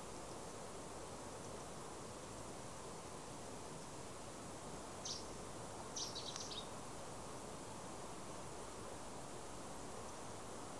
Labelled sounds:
Cetti's Warbler (Cettia cetti)
- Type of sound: song